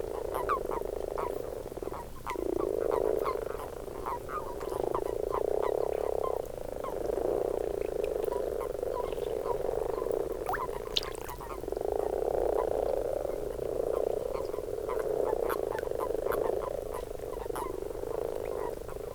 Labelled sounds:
Common Frog (Rana temporaria)
- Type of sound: advertisement call